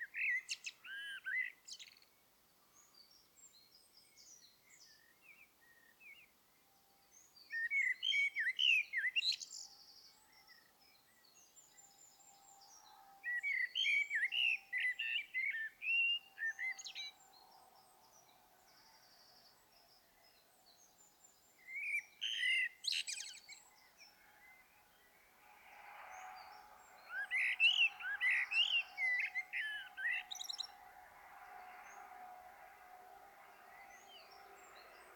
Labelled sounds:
Common Blackbird (Turdus merula)
- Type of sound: song